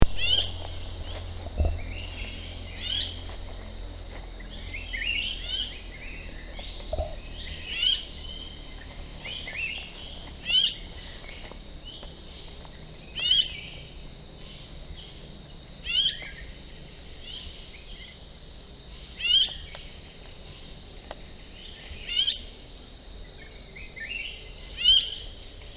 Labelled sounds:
Olive Bulbul (Iole viridescens)
- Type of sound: call
- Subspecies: lekhakuni
- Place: Khao Laem National Park, Tambon Chalae, Amphoe Thong Pha Phum, Chang Wat Kanchanaburi, Thailand
- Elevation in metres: 340
- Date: 2013-01-14 08:30